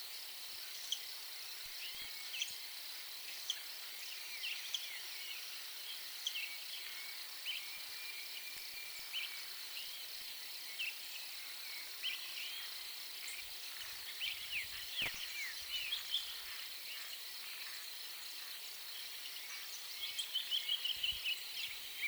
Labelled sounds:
Masked Yellowthroat (Geothlypis aequinoctialis)
- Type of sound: song